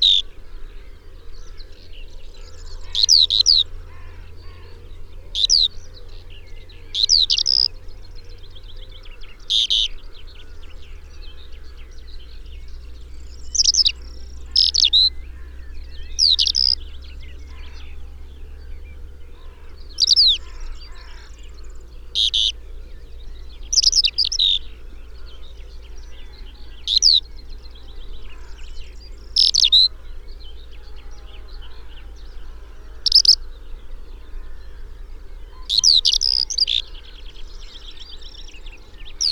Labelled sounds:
Eurasian Skylark (Alauda arvensis)
- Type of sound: song